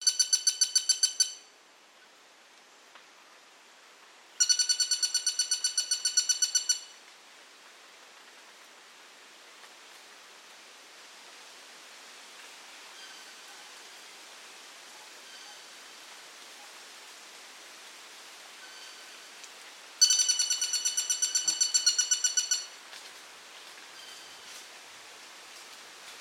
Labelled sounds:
Greater Flameback (Chrysocolaptes guttacristatus)
- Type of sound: call
- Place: Thailand
- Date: 2023-03-21 08:30